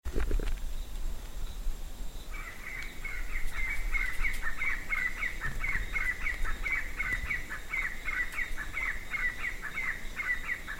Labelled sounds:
Crested Francolin (Ortygornis sephaena)
- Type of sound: call
- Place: Chibabava, Sofala, Mozambique
- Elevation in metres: 80
- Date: 2016-01-20 01:00